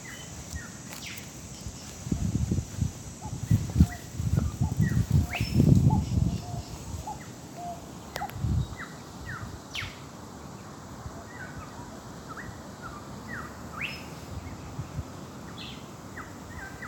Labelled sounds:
Mangrove Golden Whistler (Pachycephala melanura)
- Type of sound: song
- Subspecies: robusta
- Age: adult
- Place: Nightcliff, Darwin Municipality, Northern Territory, Australia
- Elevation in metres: 10
- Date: 2022-01-13 06:15
- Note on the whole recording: singing from mangroves in early morning; originally mis-identified as White-breasted Whistler (Pachycephala lanioides)